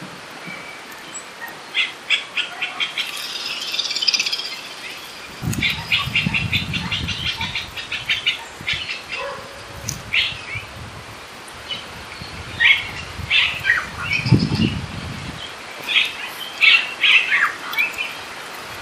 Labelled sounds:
Yellow-rumped Cacique (Cacicus cela)
- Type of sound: song
- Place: Reserva do Setor Sítio de Recreio Caraíbas-Goiânia, Goiás, Brazil
- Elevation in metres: 750
- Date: 2020-08-05 14:18